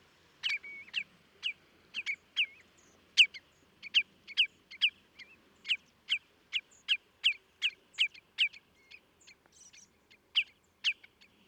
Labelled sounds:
Common Redshank (Tringa totanus)
- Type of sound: alarm call